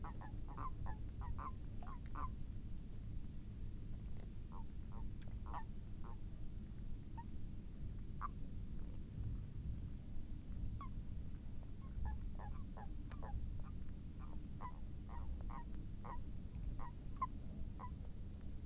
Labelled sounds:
Common Toad (Bufo bufo)
- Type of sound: advertisement call